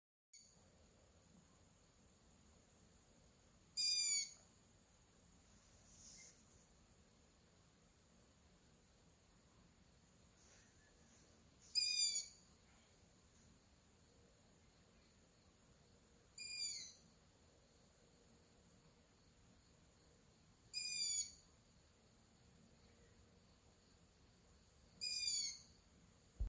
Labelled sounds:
Long-eared Owl (Asio otus)
- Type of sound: call
- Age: juvenile
- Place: Frontenaud, Saône-et-Loire, Bourgogne-Franche-Comté, France
- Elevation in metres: 200
- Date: 2019-06-26 22:00
- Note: Cry during the night since 5 weeks